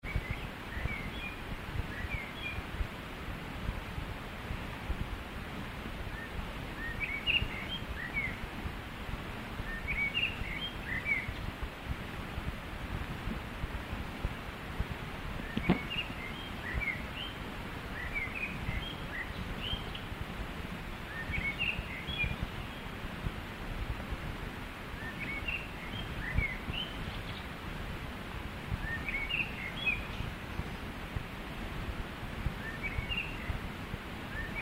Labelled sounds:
Eurasian Blackcap (Sylvia atricapilla)
- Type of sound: imitation, song
- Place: slope of Hohe Acht mountain, Eifel region, Germany
- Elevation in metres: 600
- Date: 2005-06-26
- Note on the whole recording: On two successive days watched a male Blackcap at close range for up to one hour low in undergrowth courting a female while giving superb rendition of Blackbird song, without a real Blackbird's variability. Occasional switched to territorial song. Microphone batteries failing, so quality moderate